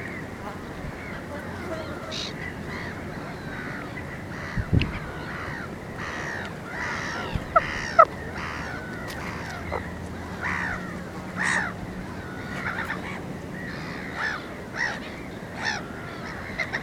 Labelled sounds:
Black-headed Gull (Chroicocephalus ridibundus)
- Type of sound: call